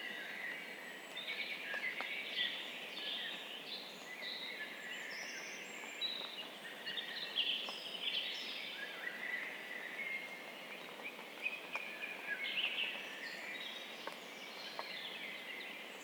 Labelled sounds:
Tawny Owl (Strix aluco)
- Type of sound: song